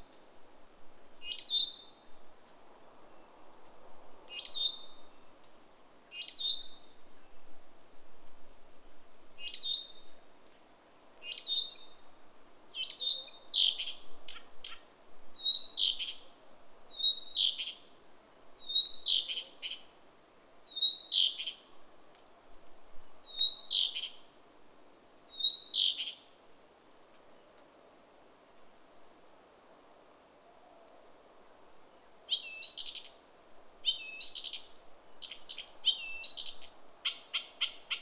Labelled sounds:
Blyth's Reed Warbler (Acrocephalus dumetorum)